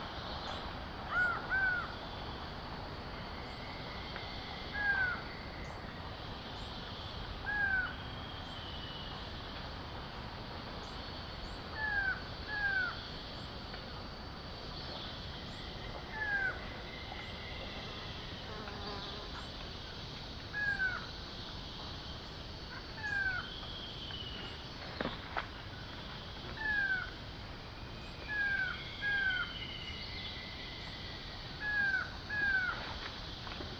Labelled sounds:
Black-crowned Antshrike (Thamnophilus atrinucha)
- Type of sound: call
- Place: Parque Nacional San Lorenzo, Colón, Panamá, Panama
- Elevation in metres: 140
- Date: 2021-07-01 08:30